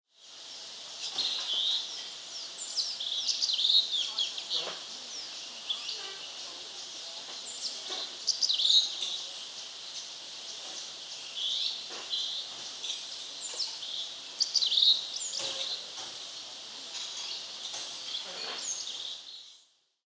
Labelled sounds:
Spot-crowned Euphonia (Euphonia imitans)
- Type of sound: call
- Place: Hotel Villa Lapas, Tárcoles, Puntarenas, Costa Rica
- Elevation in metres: 45
- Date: 2010-02-18 06:59